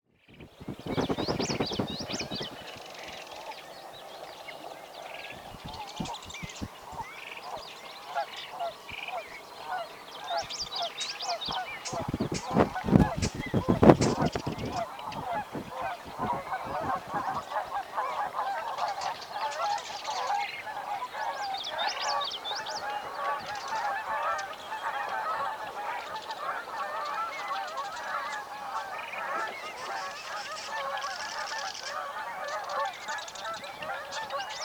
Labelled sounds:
Canada Goose (Branta canadensis)
- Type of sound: flight call
- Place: Monte Vista NWR, Rio Grande Co., Colorado, United States
- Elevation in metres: 2300
- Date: 2022-07-23 5:30
- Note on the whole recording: Natural vocalization from a group of 26 individual while flying from a marshy area with grasses and cattails